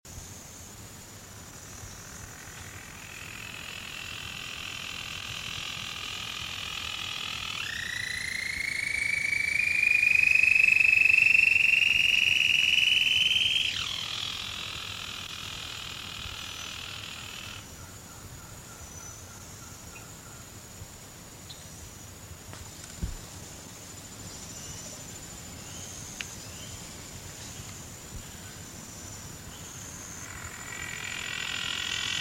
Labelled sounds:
Cinnamon-rumped Foliage-gleaner (Philydor pyrrhodes)
- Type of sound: song
- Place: San Carlos del Rio Negro, Amazonas, Venezuela
- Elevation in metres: 119
- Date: 1985-04-22